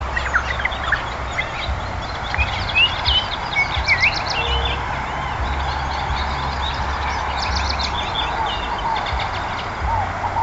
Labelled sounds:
Yellow Oriole (Icterus nigrogularis)
- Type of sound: song
- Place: Jiménez, Lara, Venezuela
- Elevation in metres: 700
- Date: 2011-03-17 07:30